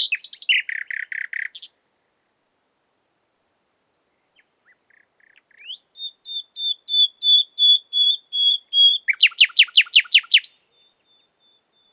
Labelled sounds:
Common Nightingale (Luscinia megarhynchos)
- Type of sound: song